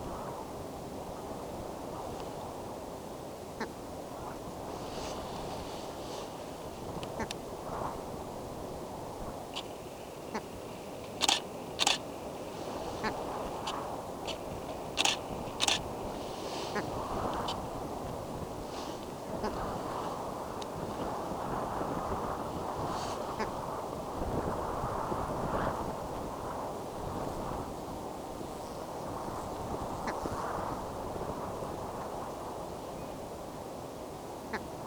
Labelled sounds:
Great Skua (Stercorarius skua)